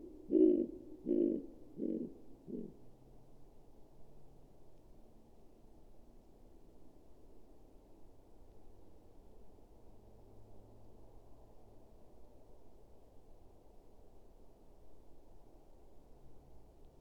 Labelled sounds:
Great Grey Owl (Strix nebulosa)
- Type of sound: song